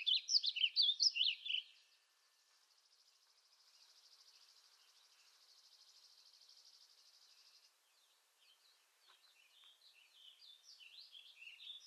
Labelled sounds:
Warbling Vireo (Vireo gilvus)
- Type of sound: song